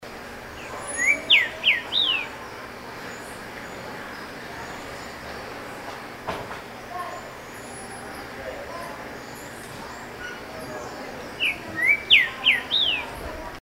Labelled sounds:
Streaked Saltator (Saltator striatipectus)
- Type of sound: song
- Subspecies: furax
- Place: Estación Biológica Las Cruces, San Vito de Coto Brus, Puntarenas, Costa Rica
- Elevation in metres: 1200
- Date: 2012-07-05